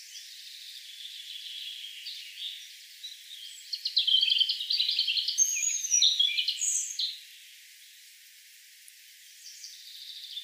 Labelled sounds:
European Robin (Erithacus rubecula)
- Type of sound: song